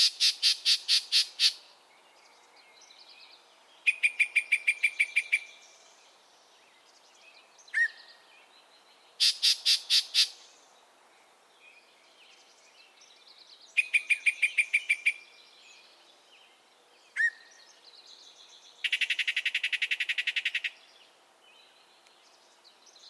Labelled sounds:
Yellow-breasted Chat (Icteria virens)
- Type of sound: song